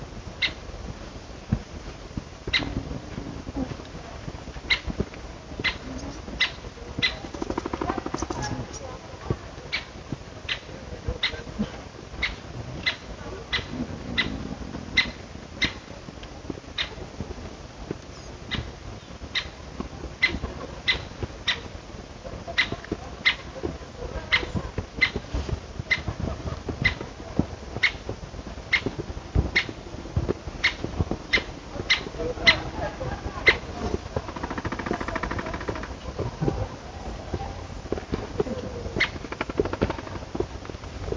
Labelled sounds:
Eurasian Three-toed Woodpecker (Picoides tridactylus)
- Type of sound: call, drumming
- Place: Tatra National Park, Poland (near Zakopane), Powiat tatrzański, Małopolskie, Poland
- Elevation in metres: 1000
- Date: 2023-08-08 10:00